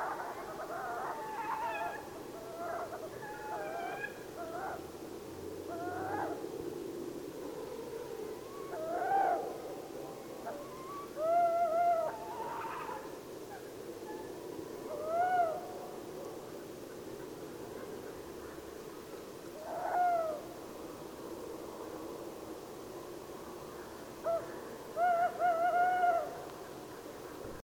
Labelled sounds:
Tawny Owl (Strix aluco)